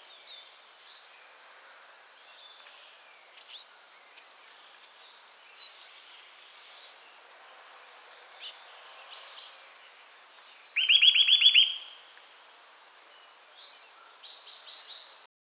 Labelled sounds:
Eurasian Nuthatch (Sitta europaea)
- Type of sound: song